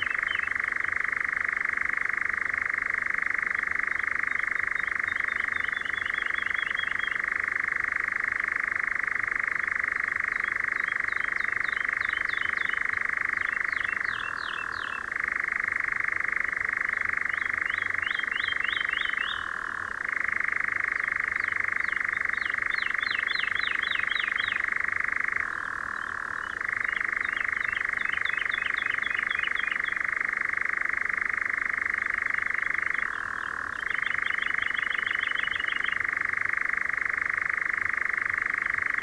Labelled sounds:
European Nightjar (Caprimulgus europaeus)
- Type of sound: song